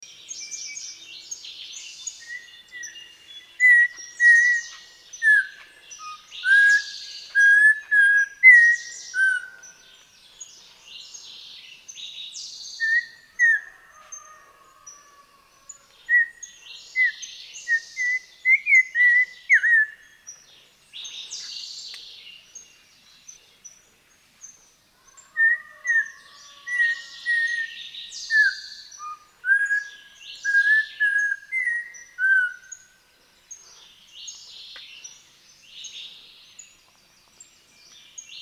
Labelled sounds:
Audubon's Oriole (Icterus graduacauda)
- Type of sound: song
- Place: Cerro Lucero, San Luis Potosí, Mexico
- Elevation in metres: 2100
- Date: 2016-06-07 06:30